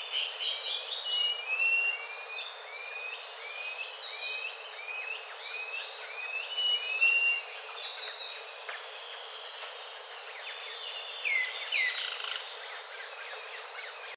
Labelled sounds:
Eastern Woodhaunter (Automolus subulatus)
- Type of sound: song